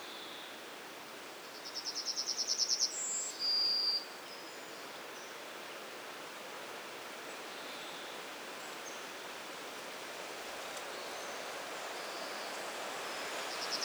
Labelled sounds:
Yellowhammer (Emberiza citrinella)
- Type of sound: song